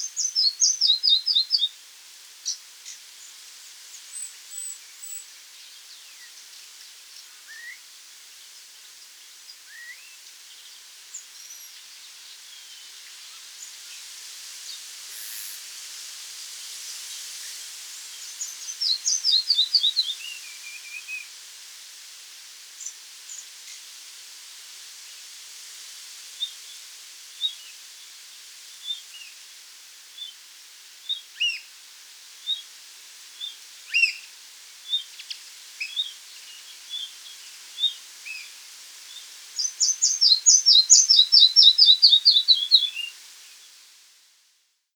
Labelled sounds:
Red-breasted Flycatcher (Ficedula parva)